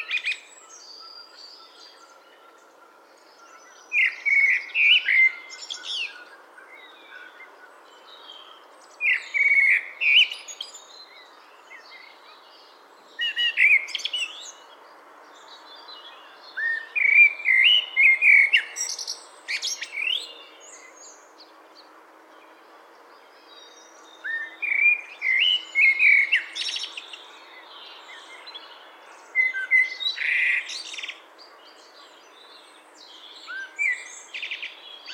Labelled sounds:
Common Blackbird (Turdus merula)
- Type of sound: song